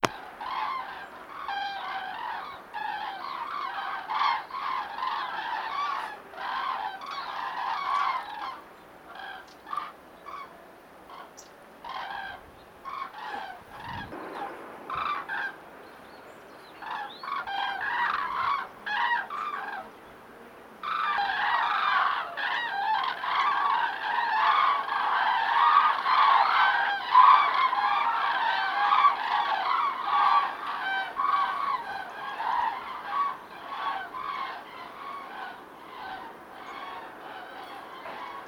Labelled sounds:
Common Crane (Grus grus)
- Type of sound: flight call, nocturnal flight call
- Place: Saint-Rambert-d'Albon, Drôme, Auvergne-Rhône-Alpes, France
- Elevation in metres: 160
- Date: 2018-11-15 07:30